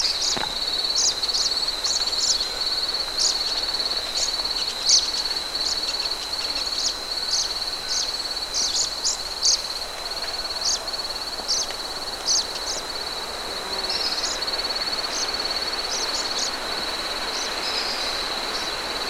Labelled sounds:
Tepui Parrotlet (Nannopsittaca panychlora)
- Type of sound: flight call
- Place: Upper escalera, Bolivar, Venezuela
- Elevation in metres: 1000
- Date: 2002-08-01 07:00
- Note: ID certainty 100%. (Archiv. tape 157 side A track 26 seq. A)